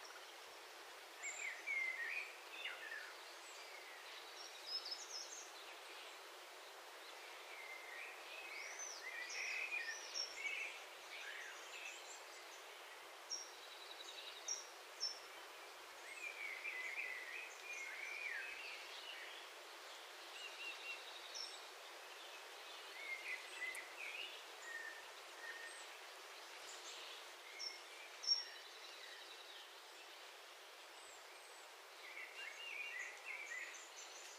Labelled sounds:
Short-toed Treecreeper (Certhia brachydactyla)